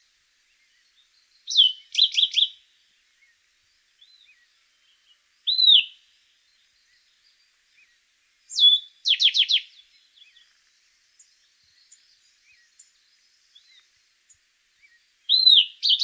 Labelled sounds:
Slaty Brushfinch (Atlapetes schistaceus)
- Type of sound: song
- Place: Carpish Tunnel, Huánuco, Peru
- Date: 2008-07-31 06:15
- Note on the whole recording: ID certainty 100%. (Archiv. tape 534 side A track 39 seq. A)